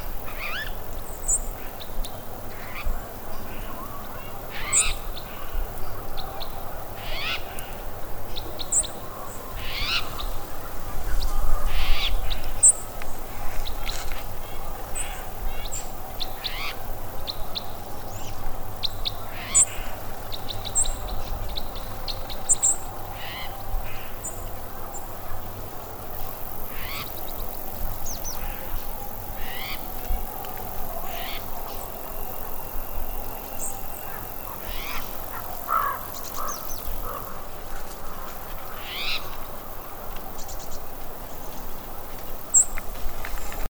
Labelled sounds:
White-crowned Sparrow (Zonotrichia leucophrys)
- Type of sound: flight call